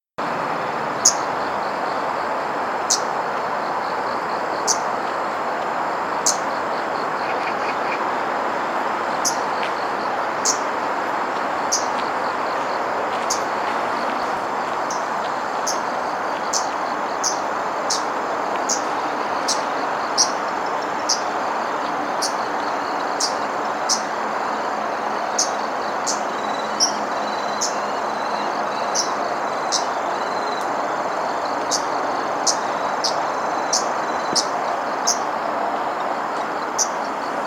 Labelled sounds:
Kamchatka Leaf Warbler (Phylloscopus examinandus)
- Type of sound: alarm call
- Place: Seoul, Seoul, South Korea
- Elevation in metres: 10
- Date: 2020-09-17 9:11